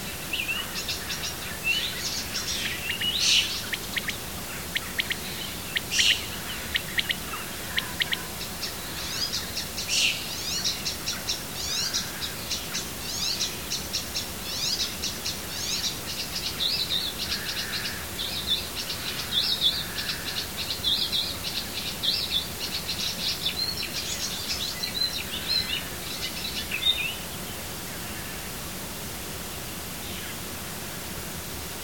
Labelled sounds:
Common Quail (Coturnix coturnix)
- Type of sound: Song